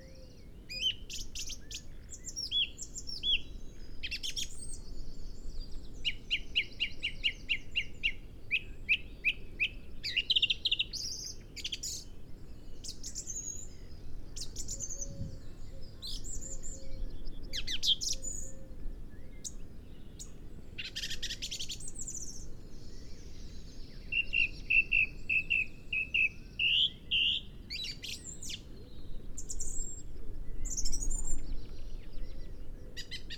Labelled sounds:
Song Thrush (Turdus philomelos)
- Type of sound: song